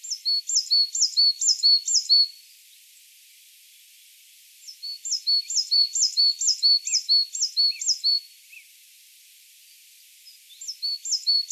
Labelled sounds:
Coal Tit (Periparus ater)